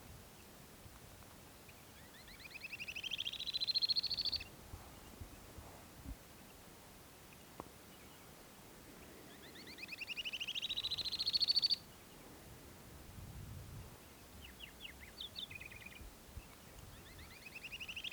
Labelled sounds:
White-chinned Thistletail (Asthenes fuliginosa)
- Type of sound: song
- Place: Fómeque, Cundinamarca - Valle del Frailejón - PNN Chingaza, Colombia
- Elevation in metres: 3200
- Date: 2016-04-15 09:00